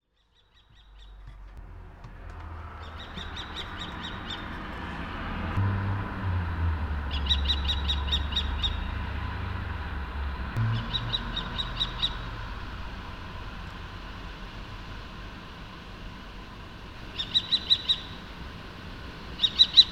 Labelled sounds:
Common Kestrel (Falco tinnunculus)
- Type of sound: alarm call, call
- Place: Ventnor, Isle of Wight, England, United Kingdom
- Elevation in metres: 100
- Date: 2023-09-24 13:15